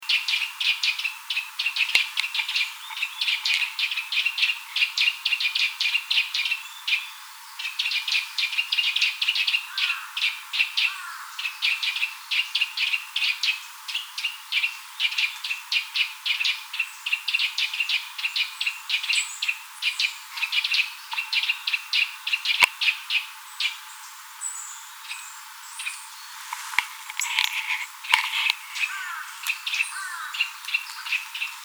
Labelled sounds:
Eurasian Nuthatch (Sitta europaea)
- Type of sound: call
- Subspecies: amurensis
- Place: Xialongmen National Forest Reserve, Beijing, China
- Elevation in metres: 850
- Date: 2012-08-14 06:00